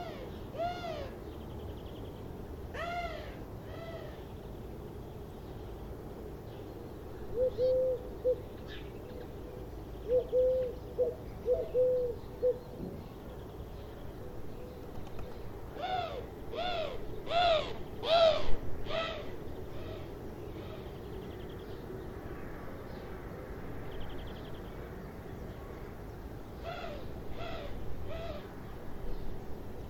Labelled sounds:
Eurasian Collared Dove (Streptopelia decaocto)